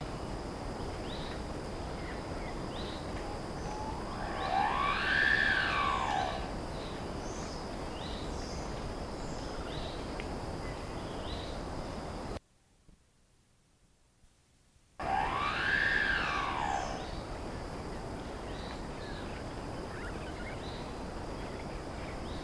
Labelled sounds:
Wattled Guan (Aburria aburri)
- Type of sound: song
- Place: PNN Cueva de los Guácharos, Acevedo, Huila, Colombia
- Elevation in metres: 1810
- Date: 2001-11-01